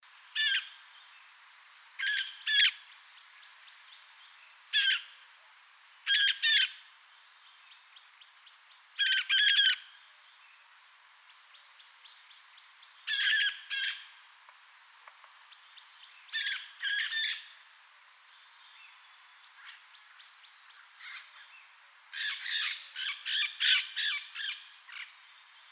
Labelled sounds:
Olive-throated Parakeet (Eupsittula nana)
- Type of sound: call
- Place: Wiltshire, Saint James Parish, Jamaica
- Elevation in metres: 280
- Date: 2016-03-11 07:30